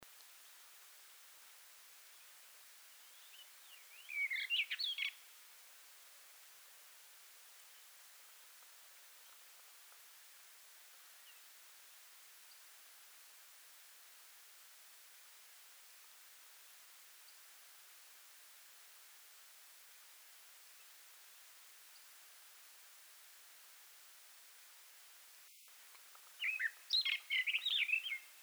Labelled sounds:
Barred Warbler (Curruca nisoria)
- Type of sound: song
- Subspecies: merzbacheri
- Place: Baga Bogt, Baruunbayan-Ulaan, Övörkhangai, Mongolia
- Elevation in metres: 2300
- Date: 2019-05-29 05:57